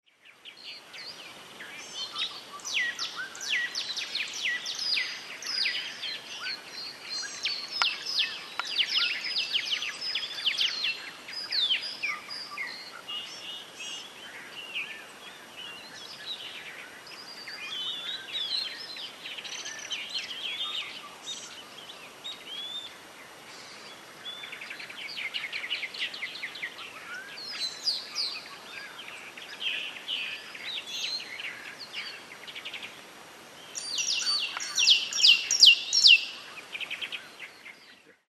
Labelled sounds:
Scrub Blackbird (Dives warczewiczi)
- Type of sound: song
- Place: Reserva Ecológica Arenillas, El Oro, Ecuador
- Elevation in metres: 40
- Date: 2016-12-14 09:30